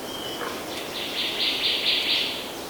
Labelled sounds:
Evergreen Forest Warbler (Bradypterus lopezi)
- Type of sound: song
- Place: Dibililo camp, Mafwemiro forest, Mpwapwa, Dodoma Region, Tanzania
- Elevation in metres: 1972
- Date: 2019-06-13 06:35